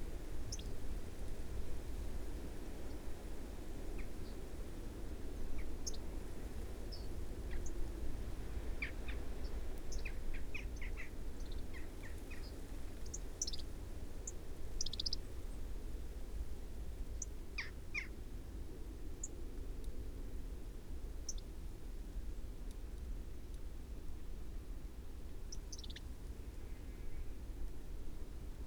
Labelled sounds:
Yellowhammer (Emberiza citrinella)
- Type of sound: call